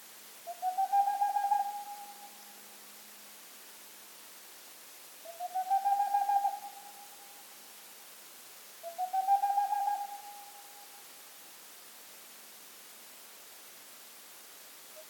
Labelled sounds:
Boreal Owl (Aegolius funereus)
- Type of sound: song